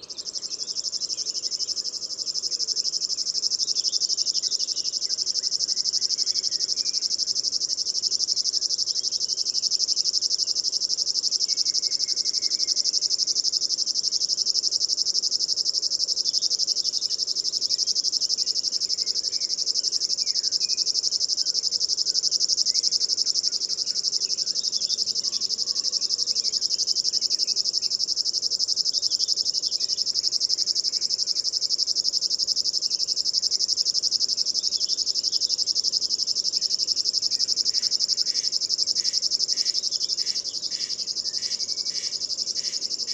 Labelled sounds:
River Warbler (Locustella fluviatilis)
- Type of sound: song